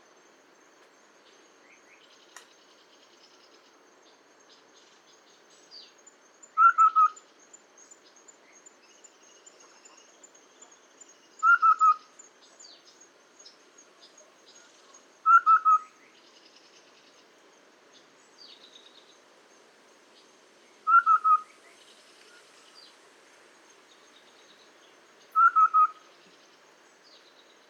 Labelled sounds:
Streak-breasted Scimitar Babbler (Pomatorhinus ruficollis)
- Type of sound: song